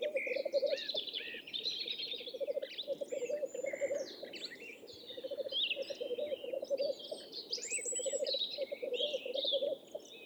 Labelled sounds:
Black Grouse (Lyrurus tetrix)
- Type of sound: lekking